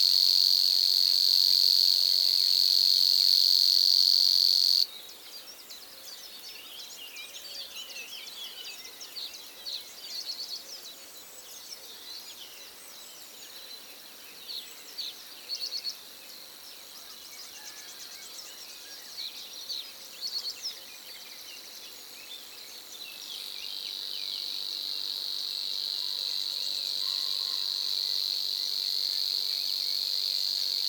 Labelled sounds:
Savi's Warbler (Locustella luscinioides)